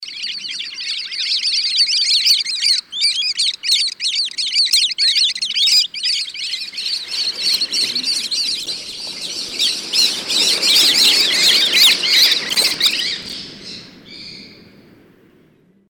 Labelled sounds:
Biscutate Swift (Streptoprocne biscutata)
- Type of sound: call, song in flight
- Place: Serra da Capivara National Park, state of Piauí, Brazil
- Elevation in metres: 465
- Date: 2003-07-16 17:09
- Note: Baixão das Andorinhas. Rim of a rocky canyon in caatinga. Same flock of 20-30 birds,recorded in XC232801 and XC85423, circling and then suddenly diving into a 2 m cleft to roost